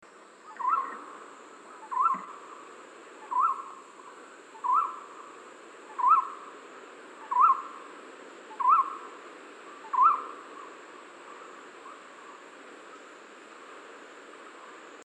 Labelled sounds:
Necklaced Barbet (Psilopogon auricularis)
- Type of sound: song
- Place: Gung Ré, Di Linh, Lâm Đồng, Vietnam
- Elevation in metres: 1200
- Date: 2017-02-05 15:23
- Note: Note bene: Coordinates for this recording were incorrect. Much more precise coordinates are: 11.448, 108.068, which is a location SSE of Lam Dong